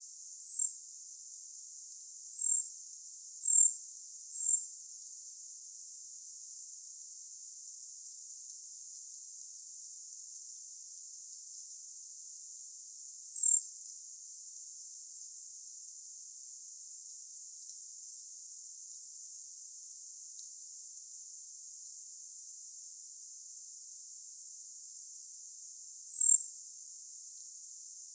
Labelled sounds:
Eurasian Treecreeper (Certhia familiaris)
- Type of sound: call
- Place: Siebentischwald, Augsburg, Bavarian Swabia, Bavaria, Germany
- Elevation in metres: 500
- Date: 2014-10-18 12:30